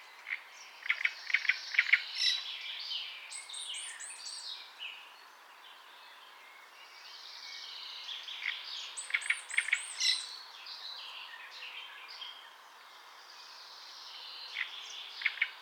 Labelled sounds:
Great Reed Warbler (Acrocephalus arundinaceus)